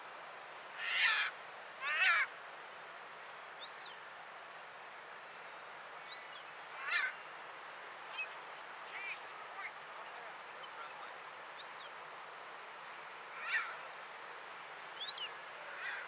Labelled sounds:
Caspian Tern (Hydroprogne caspia)
- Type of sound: call, flight call
- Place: Saadiyat Beach Golf Club, Abu Dhabi, United Arab Emirates
- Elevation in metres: 0
- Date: 2019-11-06 17:30